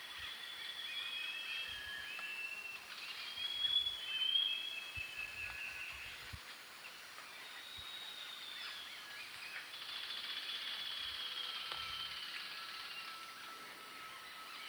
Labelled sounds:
Blue-necked Jacamar (Galbula cyanicollis)